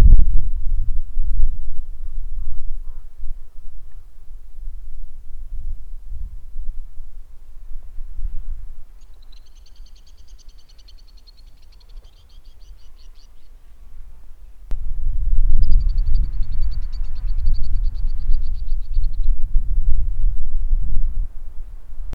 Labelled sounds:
White-throated Swift (Aeronautes saxatalis)